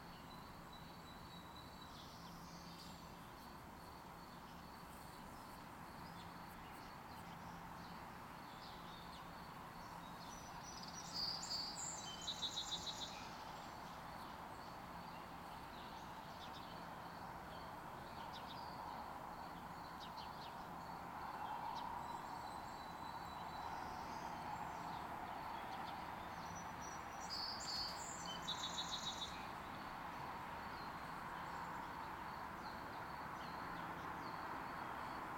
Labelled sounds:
Song Sparrow (Melospiza melodia)
- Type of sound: song